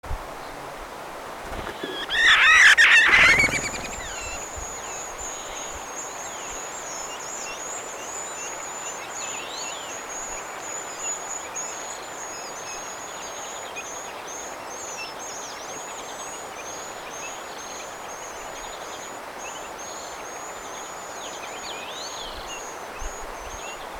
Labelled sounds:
Siberian Nuthatch (Sitta arctica)
- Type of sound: begging call, call, chicks in a hollow, hatchling or nestling, knock beak
- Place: Momskiy Natsional'nyy Ulus, Sakha Republic, Russian Federation
- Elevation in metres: 480
- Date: 2021-06-14 07:00